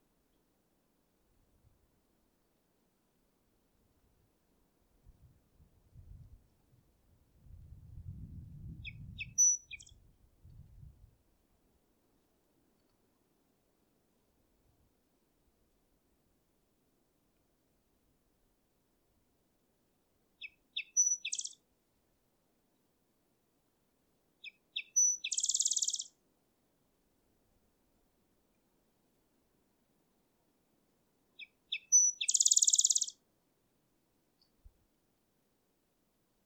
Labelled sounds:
Rufous-winged Sparrow (Peucaea carpalis)